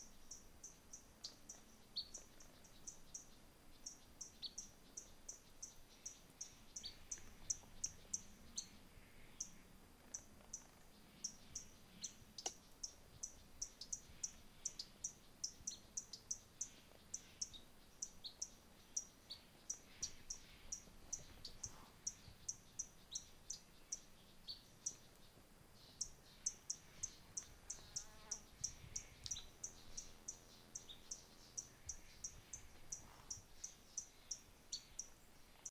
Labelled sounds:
Hammond's Flycatcher (Empidonax hammondii)
- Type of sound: call